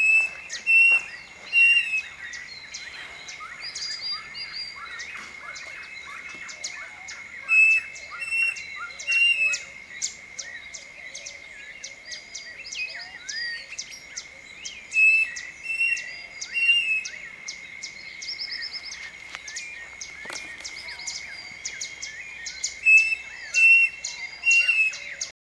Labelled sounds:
Striped Cuckoo (Tapera naevia)
- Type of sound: call